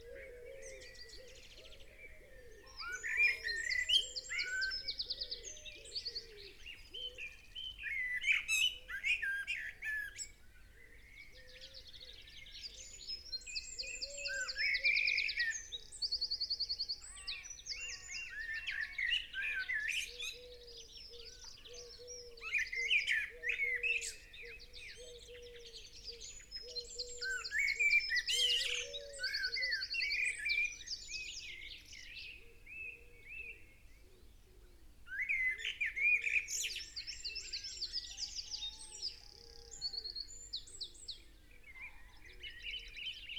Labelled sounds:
Common Blackbird (Turdus merula)
- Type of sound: song